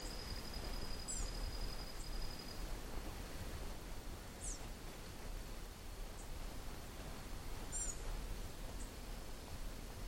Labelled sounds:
Black-headed Tanager (Stilpnia cyanoptera)
- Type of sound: call
- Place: Ocaña, Agua de la Virgen, Cerro de la virgen, Norte de Santander, Colombia
- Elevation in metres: 1600
- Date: 2005-07-29 17:18